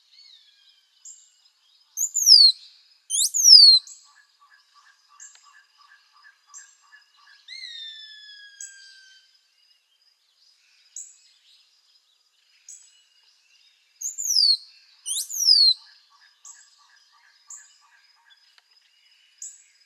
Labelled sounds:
Grey Hawk (Buteo plagiatus)
- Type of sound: call